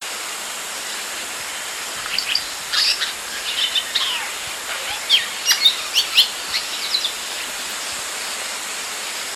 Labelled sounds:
Sri Lanka Blue Magpie (Urocissa ornata)
- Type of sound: subsong
- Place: Martin's Lodge area, Sri Lanka
- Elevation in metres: 440
- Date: 2007-03-08 10:00
- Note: One bird up in tree, right below old entrance gate to Sinharaja reserve